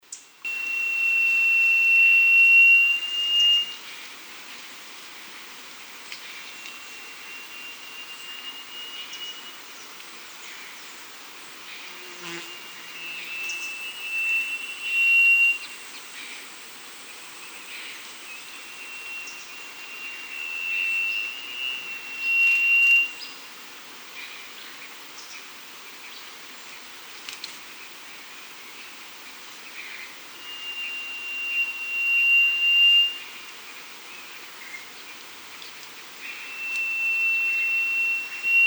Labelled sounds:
Black-and-gold Cotinga (Lipaugus ater)
- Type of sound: song
- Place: Itatiaia National Park. Agulhas Negras road, Brazil
- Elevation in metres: 1740
- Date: 2001-03-16 15:20